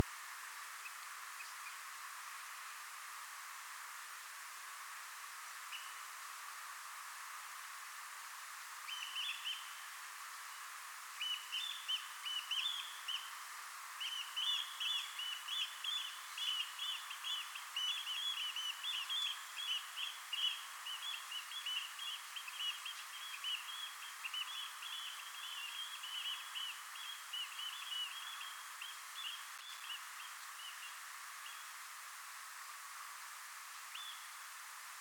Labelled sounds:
Eurasian Oystercatcher (Haematopus ostralegus)
- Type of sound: flight call
- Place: Maarn, Utrechtse Heuvelrug, Utrecht, Netherlands
- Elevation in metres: 10
- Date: 2018-08-02 23:00
- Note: recorder runs all night to record passing migrants